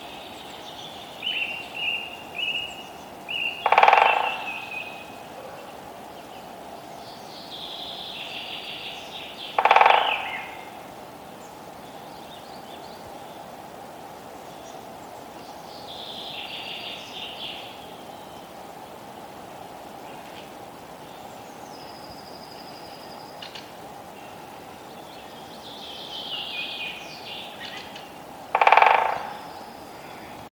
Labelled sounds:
Great Spotted Woodpecker (Dendrocopos major)
- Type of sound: drumming
- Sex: male
- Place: Lesopark Shcholokovskiy Khutor (near Nizhnij Novgorod), Nizhny Novgorod Urban Okrug, Nizhegorodskaya oblast', Russian Federation
- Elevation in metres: 160
- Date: 2020-05-02 10:54